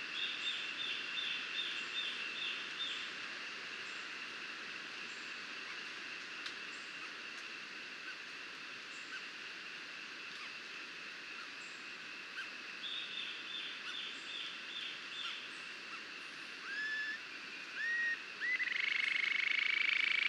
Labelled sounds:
Yellow-billed Jacamar (Galbula albirostris)